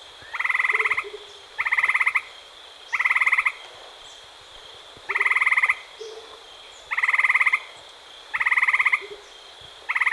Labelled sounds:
White-crowned Tapaculo (Scytalopus atratus)
- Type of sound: song